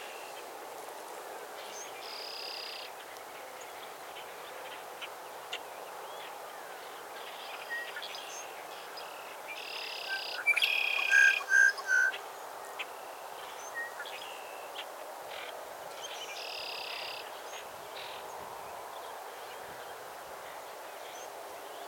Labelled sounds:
Red-winged Blackbird (Agelaius phoeniceus)
- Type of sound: song